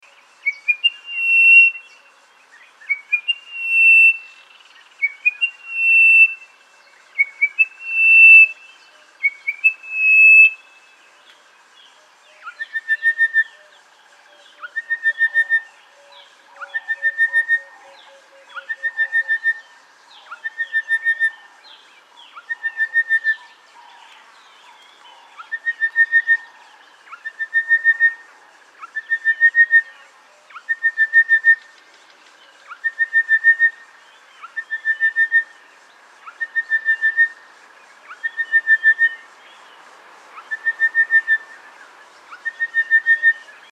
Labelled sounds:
Orange-breasted Bushshrike (Chlorophoneus sulfureopectus)
- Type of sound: song
- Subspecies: similis
- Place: Mkhuze Game Reserve, Kwazulu-Natal, South Africa
- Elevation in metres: 120
- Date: 2019-11-07 09:19